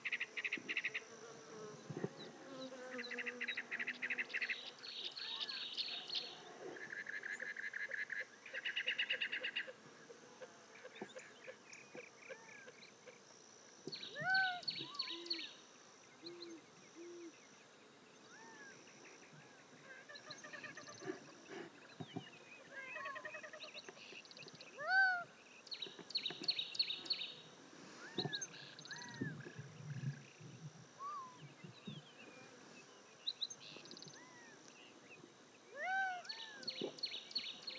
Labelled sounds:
Lesser Nighthawk (Chordeiles acutipennis)